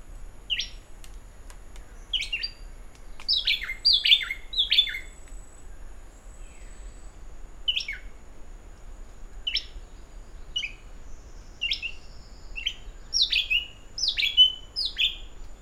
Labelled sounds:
Riverside Wren (Cantorchilus semibadius)
- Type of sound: song